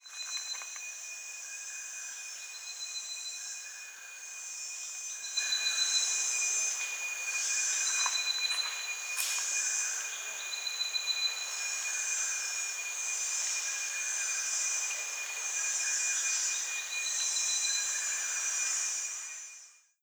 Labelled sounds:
Ituri Batis (Batis ituriensis)
- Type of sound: song
- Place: Budongo forest, Royal Mile, Bujenje (near Masindi), Masindi, Western Region, Uganda
- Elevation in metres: 1100
- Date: 2018-03-05 09:00